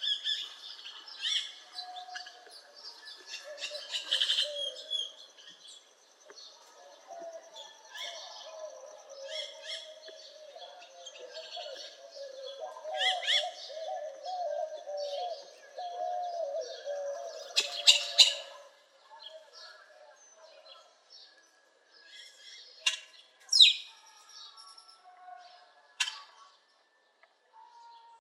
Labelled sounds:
Great-tailed Grackle (Quiscalus mexicanus)